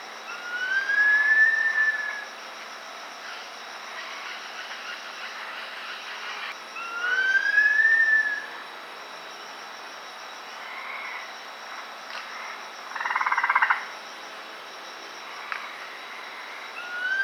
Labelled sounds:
Green-backed Kingfisher (Actenoides monachus)